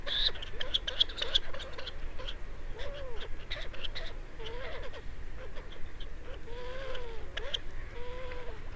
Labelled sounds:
Black-necked Grebe (Podiceps nigricollis)
- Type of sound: call, song
- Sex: female, male
- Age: adult
- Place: Hensies, Hainaut, Wallonie, Belgium
- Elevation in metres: 20
- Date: 2020-06-07 21:00
- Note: Call and advertising call from a couple during construction of the nest, disturbed by another adult. 15 meters from recording point. Unedited recording. Telinga Pro 5 + Mixpre 3. Same as XC573051